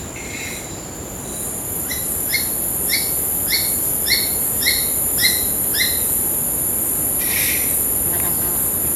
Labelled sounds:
Buff-throated Tody-Tyrant (Hemitriccus rufigularis)
- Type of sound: song
- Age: adult
- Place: Nuevo Mundo, El Jardin de la sierra, Colombia
- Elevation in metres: 1200
- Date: 2020-12-27 10:30
- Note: Observado en subdosel, muy territorial, a unos 30 metros de altura. Bosque premontano a unos 1100 msnm